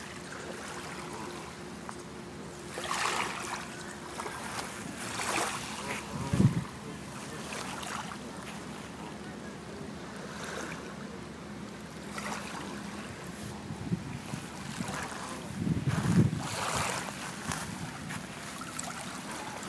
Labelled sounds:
Canada Goose (Branta canadensis)